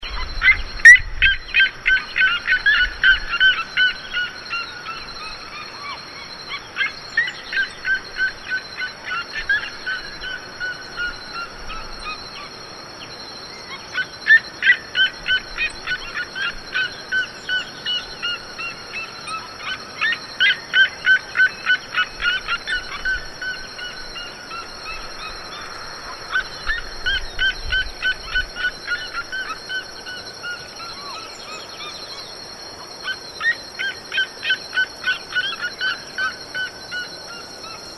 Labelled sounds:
Red-legged Seriema (Cariama cristata)
- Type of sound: song
- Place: Casca d'Anta, Parque Nacional da Serra da Canastra, SW Minas Gerais, Brazil
- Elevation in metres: 835
- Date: 1998-12-24 07:12